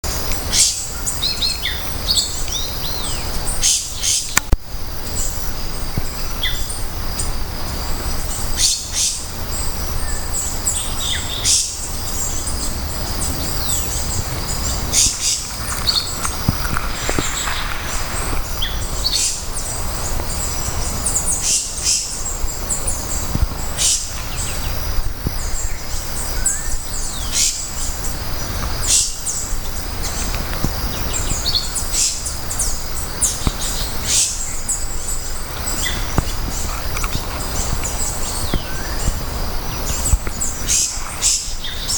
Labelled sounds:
Yellow-legged Thrush (Turdus flavipes)
- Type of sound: call
- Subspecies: flavipes
- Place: RPPN Serra Bonita, Camacan, Bahia., Brazil
- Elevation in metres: 850
- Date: 2015-07-27 14:05